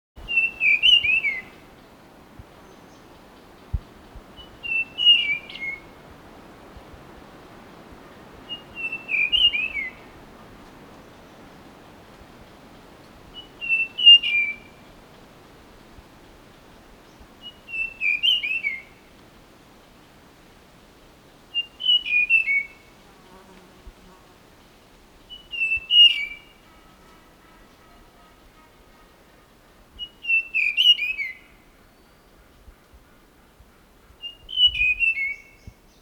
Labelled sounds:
Olive-flanked Ground Robin (Cossypha anomala)
- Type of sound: song
- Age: adult
- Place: Ipondero Forest, Tanzania
- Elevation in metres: 2100
- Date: 2022-08-24 11:30